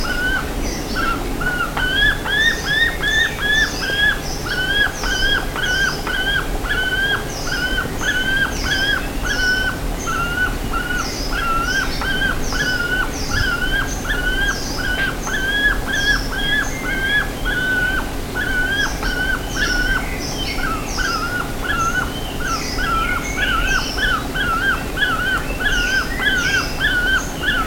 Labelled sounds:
Andean Guan (Penelope montagnii)
- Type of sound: call, song
- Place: PNN Chingaza, El Manzano - Mundo Nuevo, La Calera, Cundinamarca, Colombia
- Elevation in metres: 2930
- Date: 2003-11-25